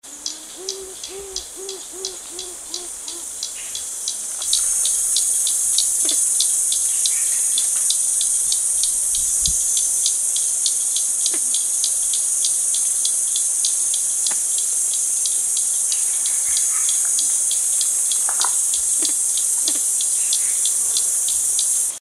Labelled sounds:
Red-capped Coua (Coua ruficeps)
- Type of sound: call
- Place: Ankarafantsika National Park, Mahajanga Province, Madagascar
- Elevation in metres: 110
- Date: 2013-12-03 11:30
- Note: low contact calls from two birds moving through the understory